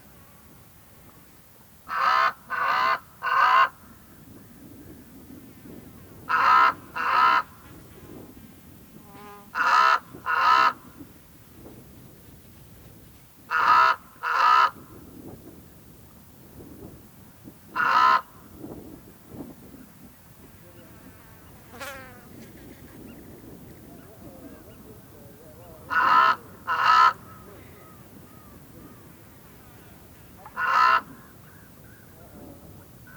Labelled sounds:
Brown-necked Raven (Corvus ruficollis)
- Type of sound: sequence call
- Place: Al Fayyum Lake, Egypt
- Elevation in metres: 0
- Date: 2012-05-04 14:36
- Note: heavy wind